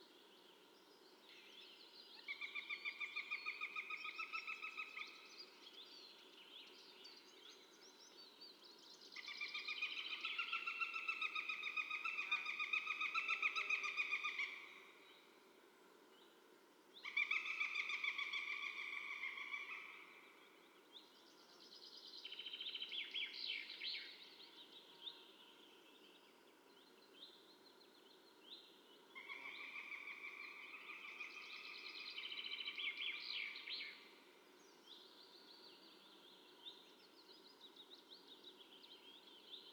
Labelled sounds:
Northern Goshawk (Accipiter gentilis)
- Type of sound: call